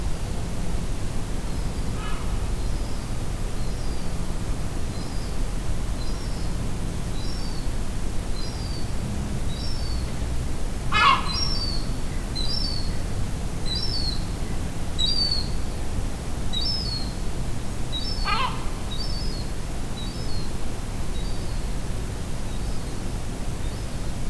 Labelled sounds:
European Herring Gull (Larus argentatus)
- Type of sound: begging call, call
- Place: Amsterdam, Amsterdam, Noord-Holland, Netherlands
- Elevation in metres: 0
- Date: 2020-09-01 06:30